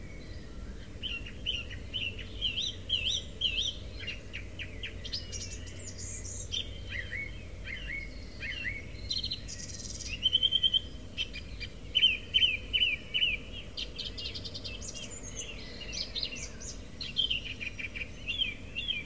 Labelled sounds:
Song Thrush (Turdus philomelos)
- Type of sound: song
- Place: Home, Highland Council, Scotland, United Kingdom
- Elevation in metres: 70
- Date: 2020-05-13 04:00